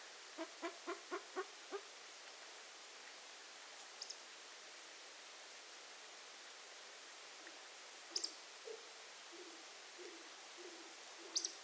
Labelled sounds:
Black Grouse (Lyrurus tetrix)